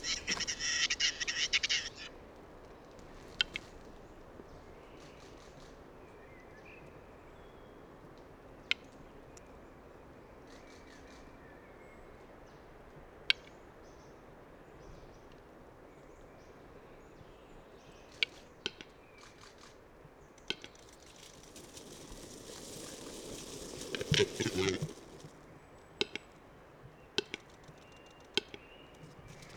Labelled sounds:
Western Capercaillie (Tetrao urogallus)
- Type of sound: song
- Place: Grande-Rivière Château, Jura, Bourgogne-Franche-Comté, France
- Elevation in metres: 1100
- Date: 2021-04-14 06:30